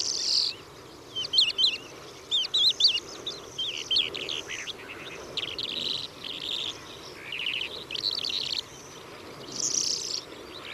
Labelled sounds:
Calandra Lark (Melanocorypha calandra)
- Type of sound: song